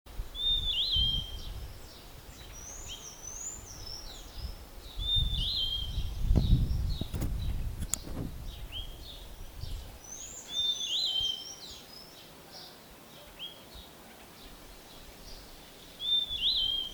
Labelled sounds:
Grey Monjita (Nengetus cinereus)
- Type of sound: song
- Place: Atibaia, SP, Brazil
- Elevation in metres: 700
- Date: 2012-09-27 06:30